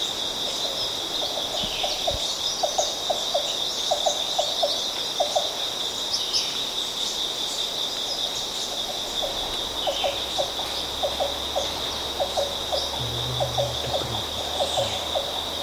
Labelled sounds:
Black-banded Barbet (Psilopogon javensis)
- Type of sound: call
- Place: Turgo, Pakem, Kabupaten Sleman, Daerah Istimewa Yogyakarta, Indonesia
- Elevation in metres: 1000
- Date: 2015-04-04 14:30